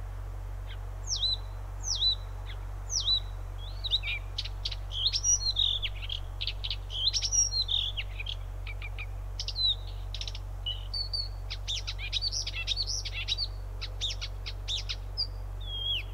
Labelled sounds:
Blyth's Reed Warbler (Acrocephalus dumetorum)